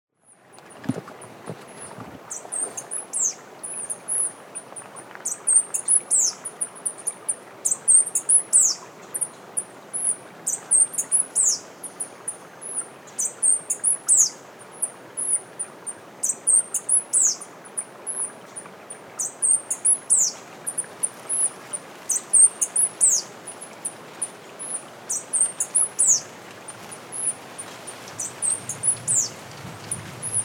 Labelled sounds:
Chestnut-capped Brushfinch (Arremon brunneinucha)
- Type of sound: call, song
- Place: San Jose del Pacifico, Oaxaca, Mexico
- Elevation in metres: 2600
- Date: 2018-12-16 11:30
- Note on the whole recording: Response to playback from Teotitlan, a pair singing and calling from dense brush along arroyo amid pine-oak forest. Simultaneously recorded by Tom Johnson